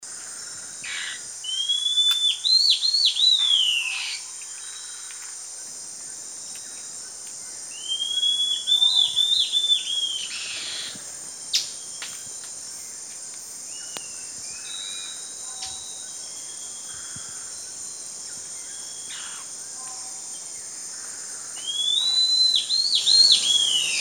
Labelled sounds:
Hairy-crested Antbird (Rhegmatorhina melanosticta)
- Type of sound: song
- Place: Rio Teuini, Serginal Tupy, Pauini, Amazonas, Brazil
- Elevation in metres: 100
- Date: 2013-05-08 17:30
- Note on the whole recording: Em trilha de terra-firme, no Rio Teuini (afluente da margem esquerda do Rio Purus), sul do Amazonas. Durante expedição de avaliação para ampliação da Floresta Nacional do Purus